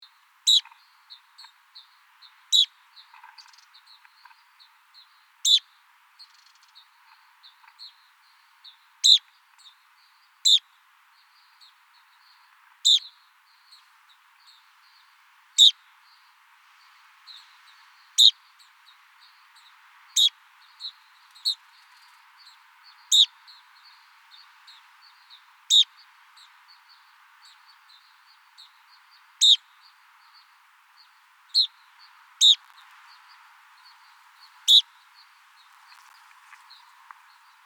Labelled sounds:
Canyon Wren (Catherpes mexicanus)
- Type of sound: call
- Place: United States Picture Canyon, Baca Co., Colorado, United States
- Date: 2008-05-29 16:30